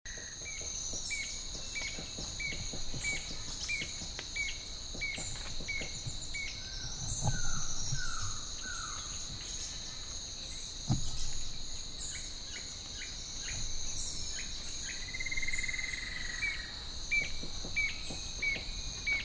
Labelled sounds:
Yellow-throated Antwren (Myrmotherula ambigua)